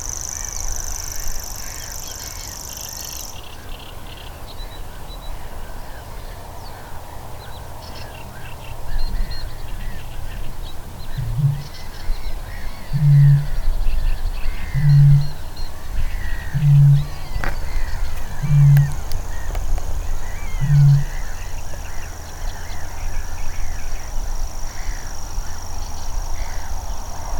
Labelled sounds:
Common Grasshopper Warbler (Locustella naevia)
- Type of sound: song